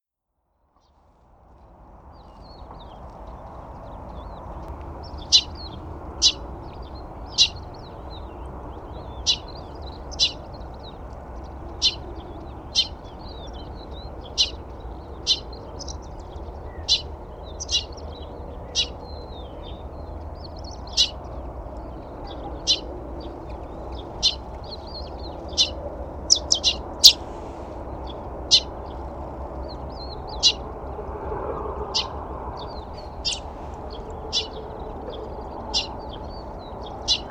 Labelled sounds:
Eurasian Tree Sparrow (Passer montanus)
- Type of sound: call
- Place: Cassano all'Ionio, Province of Cosenza, Calabria, Italy
- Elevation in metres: 0
- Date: 2022-02-04 09:20